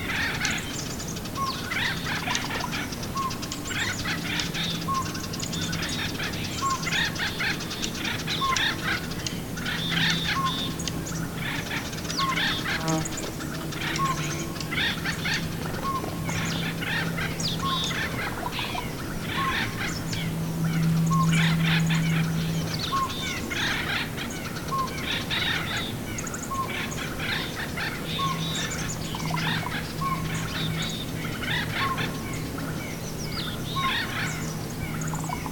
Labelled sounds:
Northern Pygmy Owl (Glaucidium californicum)
- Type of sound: call